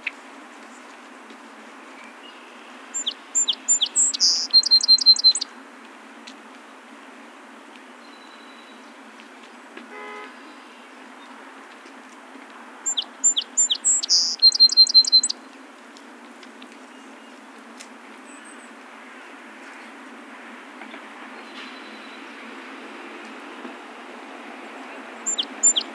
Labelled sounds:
Song Sparrow (Melospiza melodia)
- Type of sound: song